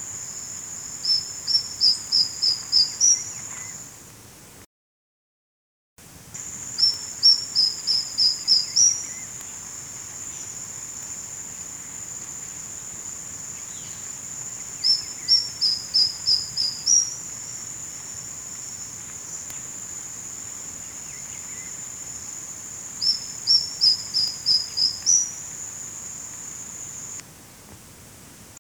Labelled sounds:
Esmeraldas Antbird (Sipia nigricauda)
- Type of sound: song